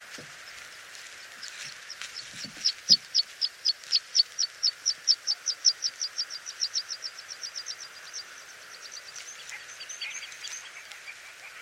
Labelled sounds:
European Rock Pipit (Anthus petrosus)
- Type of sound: flight call, song
- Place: Vannavalen, Karlsøy, Troms, Norway
- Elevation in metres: 0
- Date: 2013-04-28 09:00